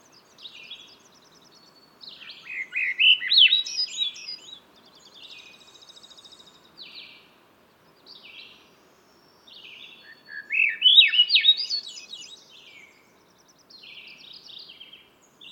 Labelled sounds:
Swainson's Thrush (Catharus ustulatus)
- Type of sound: song